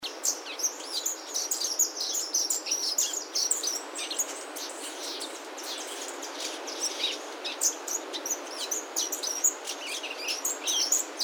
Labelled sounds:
Seychelles Sunbird (Cinnyris dussumieri)
- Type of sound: song
- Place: S shore Aride Is., Seychelles
- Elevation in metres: 5
- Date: 2008-12-07 14:15
- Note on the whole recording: Two males together, one singing song naturally